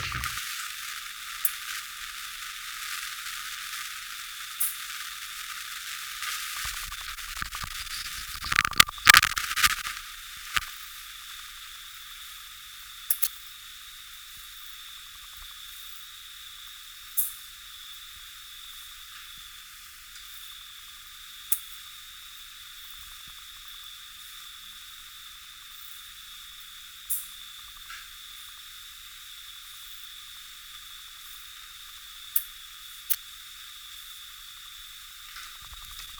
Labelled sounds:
Striated Bush-cricket (Pachytrachis striolatus)
- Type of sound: calling song
- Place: Südalpen nördl. Triest, Slovenia
- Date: 1982-08-11